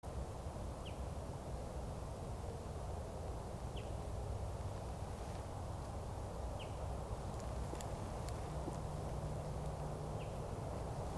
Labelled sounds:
Brambling (Fringilla montifringilla)
- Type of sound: flight call
- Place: Cheboksarskiy rayon, Chuvashia, Russian Federation
- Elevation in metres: 160
- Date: 2013-11-04 09:30